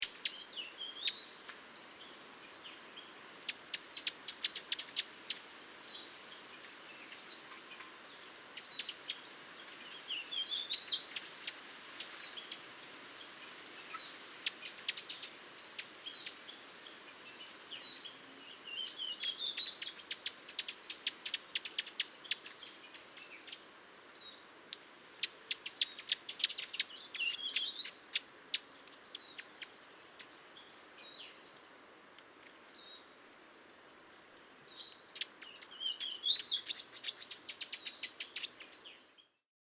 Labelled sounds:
Golden-crowned Warbler (Basileuterus culicivorus)
- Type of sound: call, song
- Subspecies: godmani
- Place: Volcán lakes area, Panama
- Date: 2015-03-01 9:00